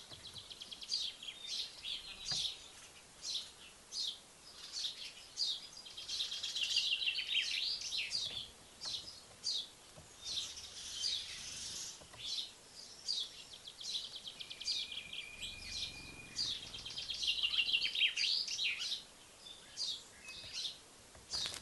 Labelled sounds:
House Sparrow (Passer domesticus)